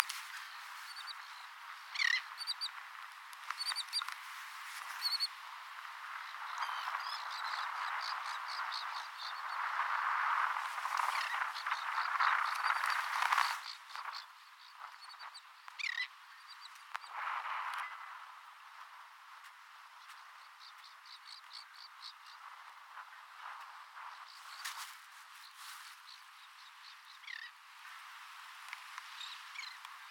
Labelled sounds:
Royal Tern (Thalasseus maximus)
- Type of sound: call
- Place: Sandy Hook, Monmouth Co., NJ, United States
- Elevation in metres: 0
- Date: 2019-09-13 10:00